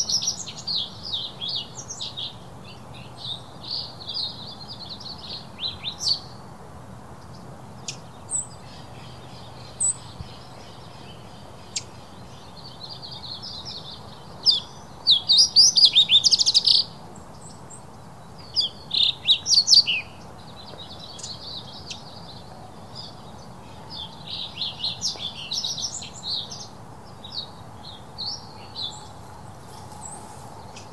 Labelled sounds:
Sooty Fox Sparrow (Passerella unalaschcensis)
- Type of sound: subsong